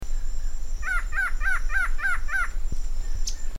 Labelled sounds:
Variable Antshrike (Thamnophilus caerulescens)
- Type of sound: song
- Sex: female
- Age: adult
- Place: Graça, Ceará, Brazil
- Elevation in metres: 900
- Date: 2021-10-23 16:46